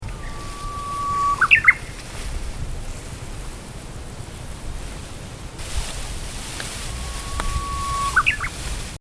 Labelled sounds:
Japanese Bush Warbler (Horornis diphone)
- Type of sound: song
- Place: Nikkō-shi, Tochigi-ken, Japan
- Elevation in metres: 1400
- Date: 2017-08-14 12:30